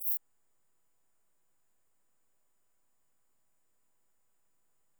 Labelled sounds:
Giulia's Marbled Bush-cricket (Eupholidoptera giuliae)
- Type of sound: calling song
- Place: Crete (Chania): Akrotiri, Skloka; hill, frigana; 22.VI.2019–loc 1, Greece
- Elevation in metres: 385
- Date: 2019-06-28 03:56